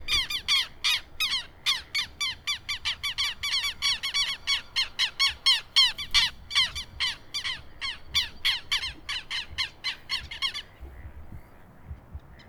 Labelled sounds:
Southern Lapwing (Vanellus chilensis)
- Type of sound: alarm call, flight call
- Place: Tocancipá, Cundinamarca, Colombia
- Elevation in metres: 2600
- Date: 2019-02-19 05:30
- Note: Vocalization of two birds